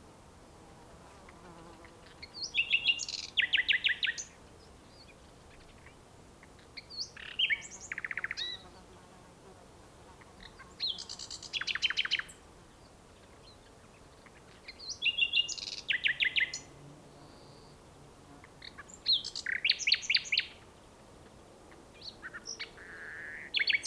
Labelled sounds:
Common Nightingale (Luscinia megarhynchos)
- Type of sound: song